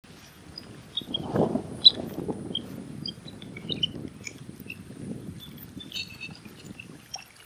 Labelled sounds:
Collared Plover (Charadrius collaris)
- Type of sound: alarm call, flight call
- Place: Ipojuca, Ipojuca, Pernambuco, Brazil
- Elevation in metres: 10
- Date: 2018-02-22 08:41